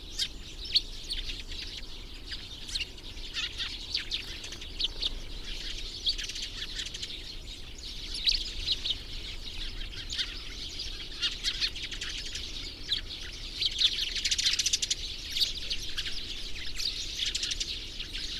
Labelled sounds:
Eurasian Tree Sparrow (Passer montanus)
- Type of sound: call